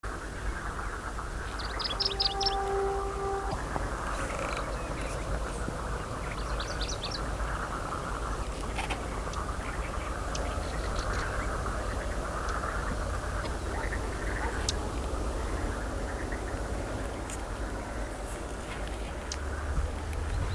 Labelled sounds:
Dusky Warbler (Phylloscopus fuscatus)
- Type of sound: call, song
- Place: Khasanskiy rayon, Primorskiy kray, Russian Federation
- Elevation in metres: 130
- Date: 2015-05-10 08:00